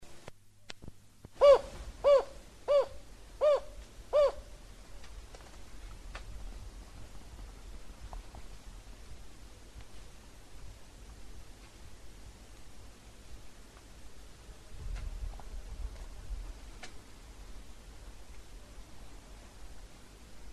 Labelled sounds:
Jocotoco Antpitta (Grallaria ridgelyi)
- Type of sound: call, song
- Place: Reserva Tapichalaca, Valladolid, Zamora-Chinchipe, Ecuador
- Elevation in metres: 2500
- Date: 2005-12-18 08:45